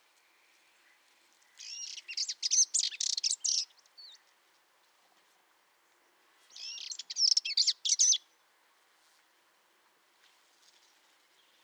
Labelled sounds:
Moltoni's Warbler (Curruca subalpina)
- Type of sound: song